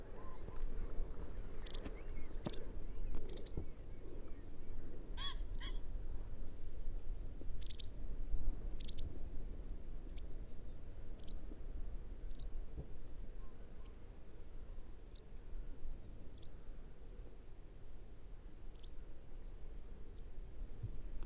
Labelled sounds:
White Wagtail (Motacilla alba)
- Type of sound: call, flight call
- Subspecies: yarrellii
- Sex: male
- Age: adult
- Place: Ryedale District (near West Lutton), North Yorkshire, England, United Kingdom
- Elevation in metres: 100
- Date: 2021-04-11 06:25
- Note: Pied wagtail call ... dpa 4060s in parabolic to MixPre3 ... not edited ... background noise